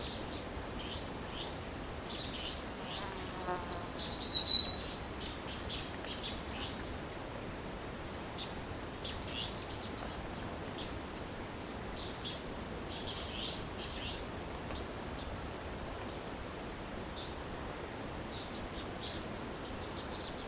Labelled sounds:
White-rimmed Warbler (Myiothlypis leucoblephara)